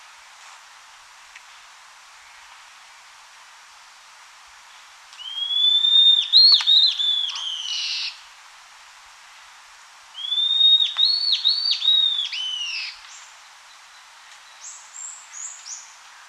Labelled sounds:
Hairy-crested Antbird (Rhegmatorhina melanosticta)